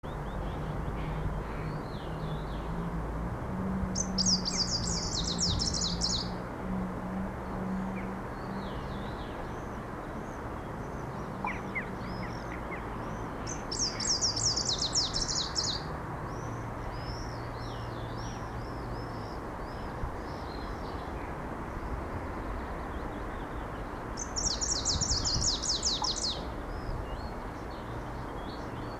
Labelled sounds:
Greenish Warbler (Phylloscopus trochiloides)
- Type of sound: song
- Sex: male
- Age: adult
- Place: Cheboksary, Gorod Cheboksary, Chuvashia, Russian Federation
- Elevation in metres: 150
- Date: 2020-04-21 09:30